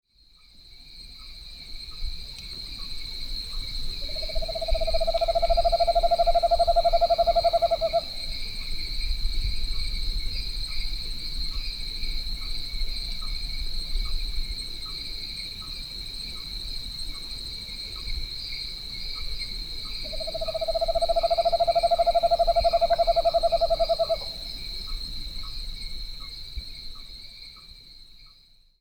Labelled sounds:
Long-tufted Screech Owl (Megascops sanctaecatarinae)
- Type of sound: song
- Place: Campo Belo do Sul - Santa Catarina State, Brazil
- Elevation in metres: 1017
- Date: 2011-12-09 22:52